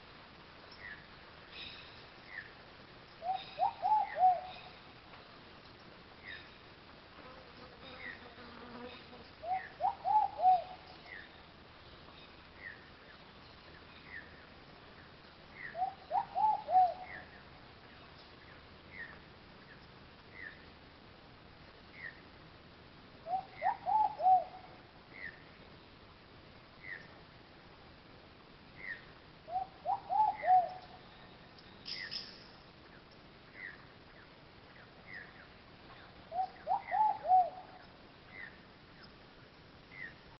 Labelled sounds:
Ruddy Pigeon (Patagioenas subvinacea)
- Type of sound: song